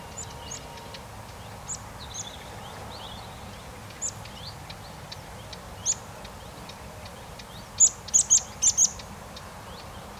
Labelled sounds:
Meadow Pipit (Anthus pratensis)
- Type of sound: flight call
- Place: Carolles, Manche, Normandie, France
- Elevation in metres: 40
- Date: 2021-09-13 09:00